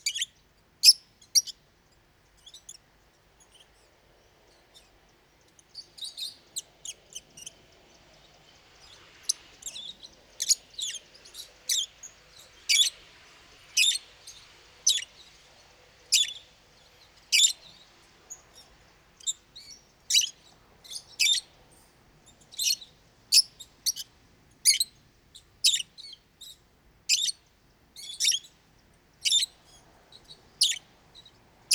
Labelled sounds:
Rosy-faced Lovebird (Agapornis roseicollis)
- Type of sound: call